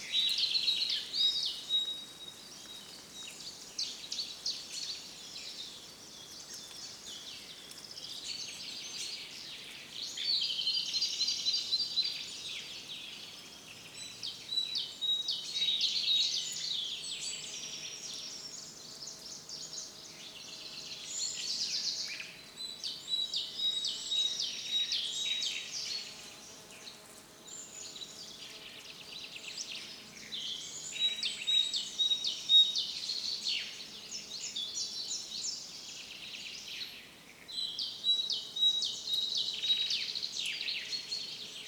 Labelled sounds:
Great Tit (Parus major)
- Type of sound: song